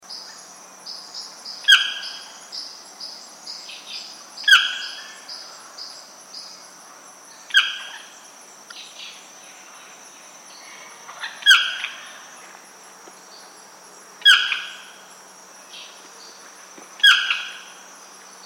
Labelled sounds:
Yellow-throated Toucan (Ramphastos ambiguus)
- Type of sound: call
- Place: Golfito, Puntarenas, Costa Rica
- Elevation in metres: 70
- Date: 2012-08-16 15:00